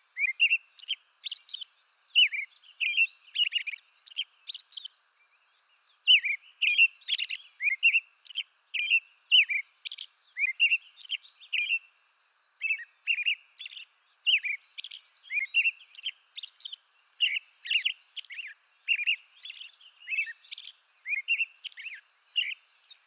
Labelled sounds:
American Robin (Turdus migratorius)
- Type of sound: song